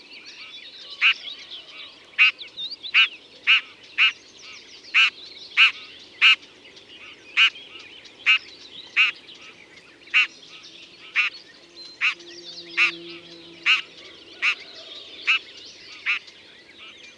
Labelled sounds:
Red-backed Shrike (Lanius collurio)
- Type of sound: alarm call, call
- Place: Penderi, Valles pagasts, Latvia
- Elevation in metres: 40
- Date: 2006-06-04 07:18